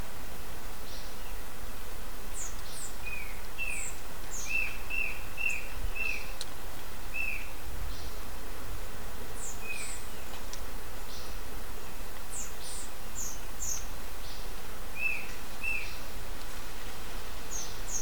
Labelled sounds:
Golden-faced Tyrannulet (Zimmerius chrysops)
- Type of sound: song
- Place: Parque Regional Barbas-Bremen, Filandia, Quindio. Sector Bremen-La Popa, Colombia
- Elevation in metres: 1800
- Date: 2007-11-07 14:00